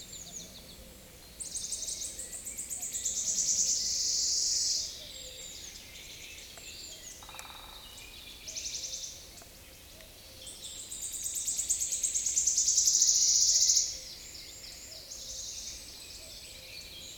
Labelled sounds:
Wood Warbler (Phylloscopus sibilatrix)
- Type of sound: song